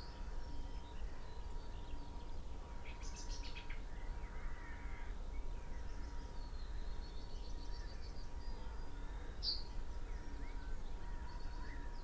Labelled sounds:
Carrion Crow (Corvus corone)